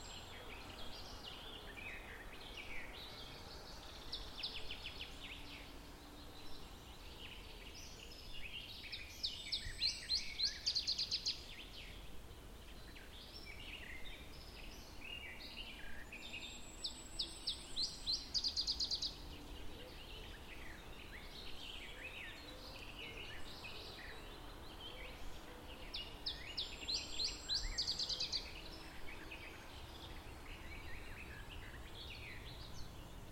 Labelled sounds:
Iberian Chiffchaff (Phylloscopus ibericus)
- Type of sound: song